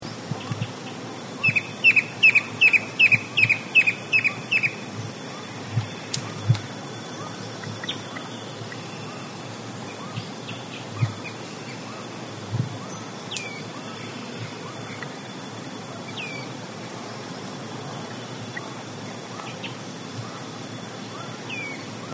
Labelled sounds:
Stripe-chested Antwren (Myrmotherula longicauda)
- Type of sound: call, song
- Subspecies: australis
- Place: Old rd Cochabamba - V. Tunari, Camp 4; Carrasco NP, Cochabamba, Bolivia
- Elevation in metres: 1000
- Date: 1996-08-31 9:33
- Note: A female. After playback